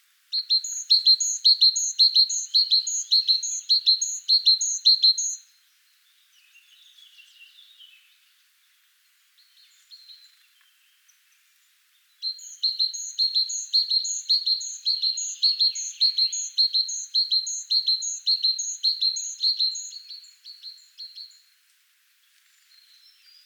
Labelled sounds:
Great Tit (Parus major)
- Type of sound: song
- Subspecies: major
- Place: Region Hannover (near Landringhausen), Niedersachsen, Germany
- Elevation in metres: 60
- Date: 2021-04-25 13:26
- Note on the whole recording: Two birds answering each other